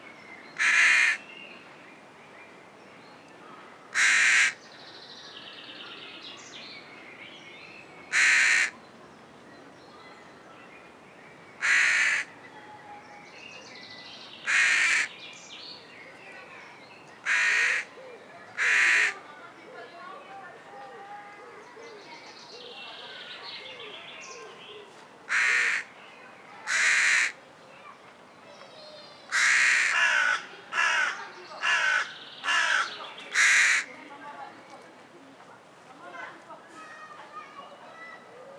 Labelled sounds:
Carrion Crow (Corvus corone)
- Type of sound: begging call